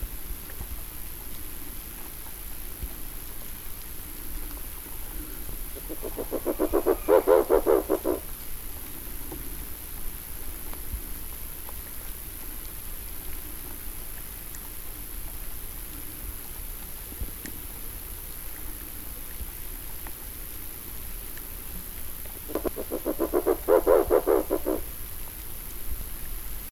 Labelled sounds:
Rusty-barred Owl (Strix hylophila)
- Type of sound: song